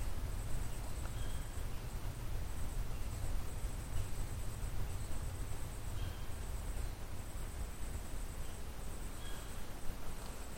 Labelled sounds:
Tawny Owl (Strix aluco)
- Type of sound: song